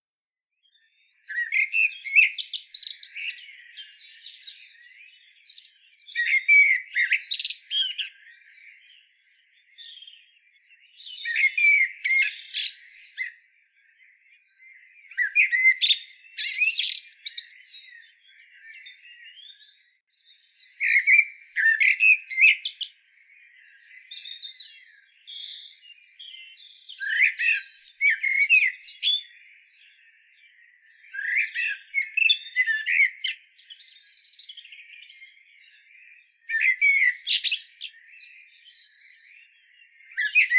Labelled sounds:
Common Blackbird (Turdus merula)
- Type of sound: song
- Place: Essen-Werden, Ruhrgebiet, Nordrhein-Westfalen, Germany
- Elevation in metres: 90
- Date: 2017-05-01 05:31